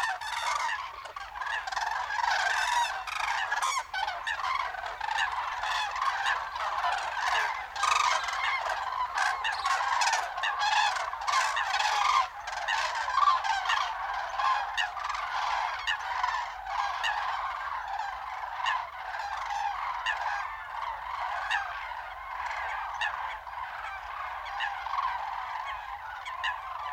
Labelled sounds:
Common Crane (Grus grus)
- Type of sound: flight call